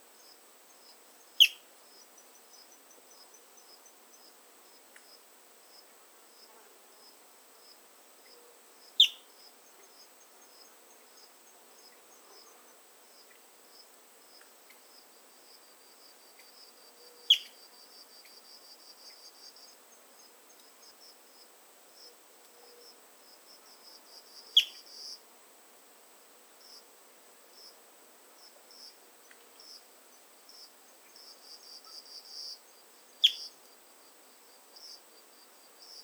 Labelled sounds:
Pearly-vented Tody-Tyrant (Hemitriccus margaritaceiventer)
- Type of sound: call
- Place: Inajá, State of Paraná, Brazil
- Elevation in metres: 280
- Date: 2022-01-04 16:30